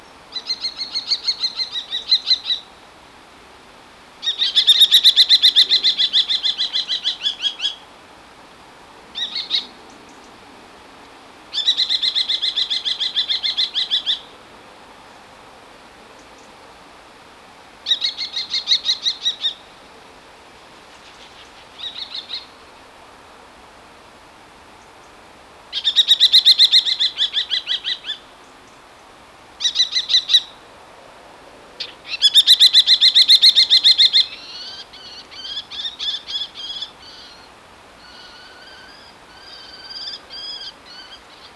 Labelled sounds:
Common Kestrel (Falco tinnunculus)
- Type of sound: call
- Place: Davron, Yvelines, Île-de-France, France
- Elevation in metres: 110
- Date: 2021-09-01 09:00